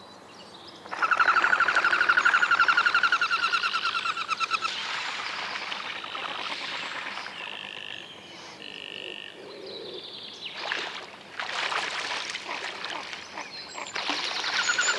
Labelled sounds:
Common Goldeneye (Bucephala clangula)
- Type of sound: call
- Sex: female, male
- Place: Highland, Scotland, United Kingdom
- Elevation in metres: 240
- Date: 1993-04-11 07:00
- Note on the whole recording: courtship pair, chases, calls & wingbeats